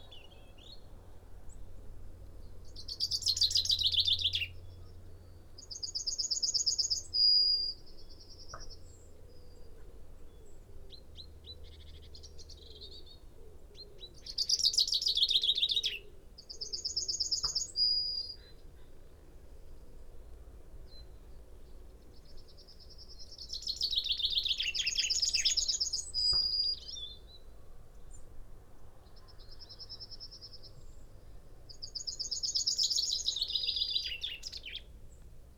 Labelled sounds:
Yellowhammer (Emberiza citrinella)
- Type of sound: song